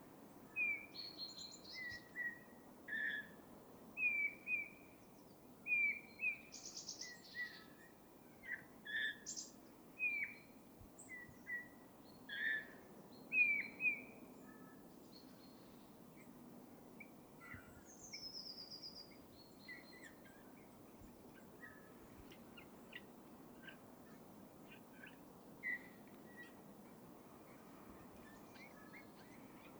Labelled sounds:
Eurasian Bullfinch (Pyrrhula pyrrhula)
- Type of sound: song